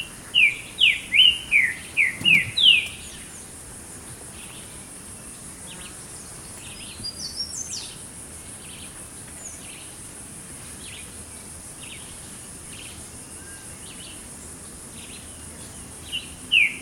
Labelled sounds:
Green-winged Saltator (Saltator similis)
- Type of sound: song